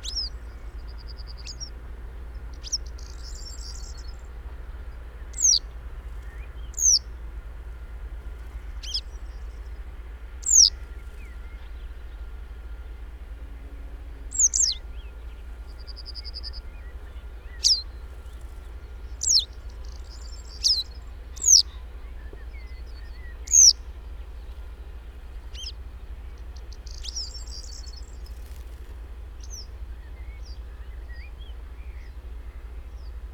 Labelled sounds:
Western Yellow Wagtail (Motacilla flava)
- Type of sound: call